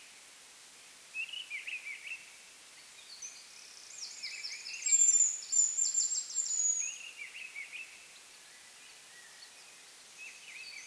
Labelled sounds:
Hazel Grouse (Tetrastes bonasia)
- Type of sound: song